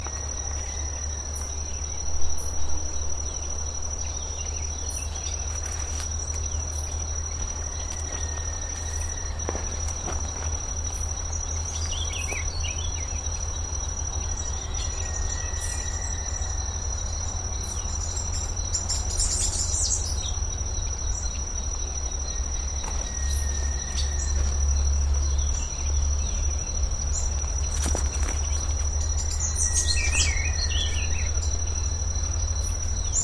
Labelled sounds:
Buff-throated Saltator (Saltator maximus)
- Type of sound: call, song
- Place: Paragominas, PA, Brazil, Bacia 423
- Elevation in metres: 423
- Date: 2010-11-02 07:33